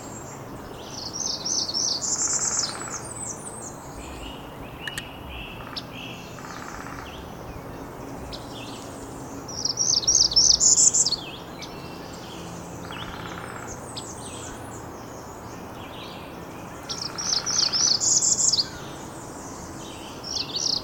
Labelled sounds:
Northern Parula (Setophaga americana)
- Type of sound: song